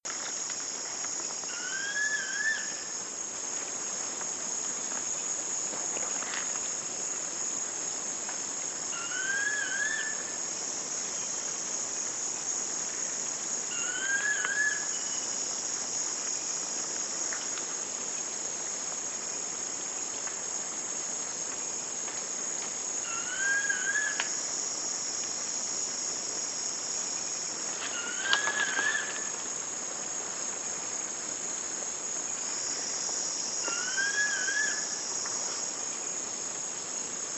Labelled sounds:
Rufous-tailed Flatbill (Ramphotrigon ruficauda)
- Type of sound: song
- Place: Cuyabeno National Park, Scumbios, Ecuador
- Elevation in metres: 220
- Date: 2013-05-07 09:00
- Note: In terra firme forest from sub-canopy. After playback of its own song XC135034